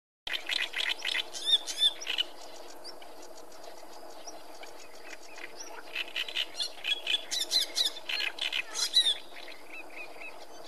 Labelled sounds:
Great Reed Warbler (Acrocephalus arundinaceus)
- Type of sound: song
- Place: Neusiedler See, Austria
- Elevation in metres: 120
- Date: 2018-05-12 06:00